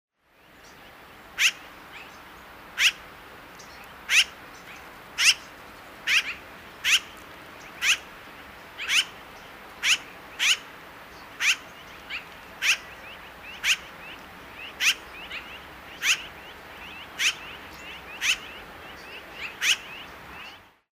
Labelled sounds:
Yellow-billed Magpie (Pica nuttalli)
- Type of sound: flight call
- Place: Lone Tree Rd (near Hollister), San Benito County, California, United States
- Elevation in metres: 170
- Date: 2017-01-25 07:57